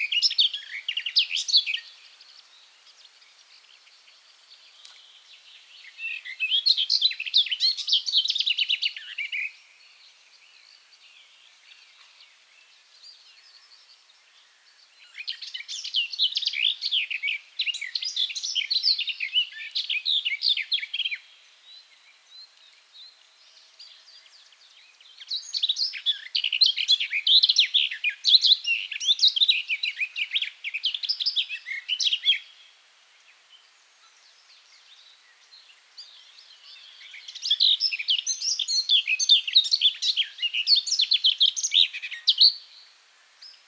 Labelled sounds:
Garden Warbler (Sylvia borin)
- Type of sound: song